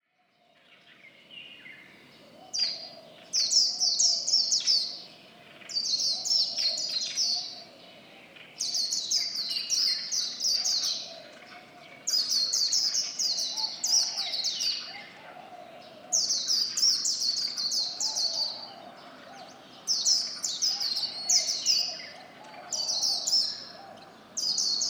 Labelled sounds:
Swinhoe's White-eye (Zosterops simplex)
- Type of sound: dawn song, song
- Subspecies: simplex
- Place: Tianlin Community, Shanghai, China
- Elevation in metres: 10
- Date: 2023-04-18 05:20